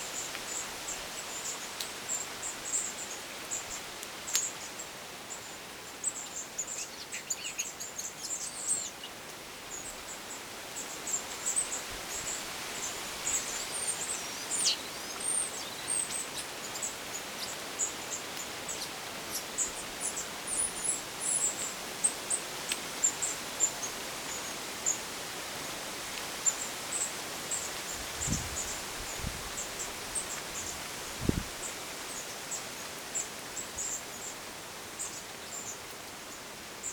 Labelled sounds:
Long-tailed Tit (Aegithalos caudatus)
- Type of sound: call